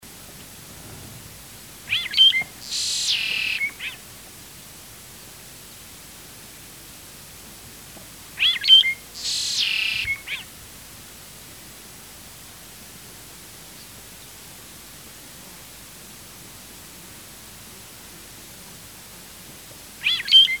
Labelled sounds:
Mourning Sierra Finch (Rhopospina fruticeti)
- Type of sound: song
- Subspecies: fruticeti
- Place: Salta: El Churcal, Tin Tin, PN Cardones, Argentina
- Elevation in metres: 2890
- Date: 2019-01-23 09:59
- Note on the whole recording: Adult male perched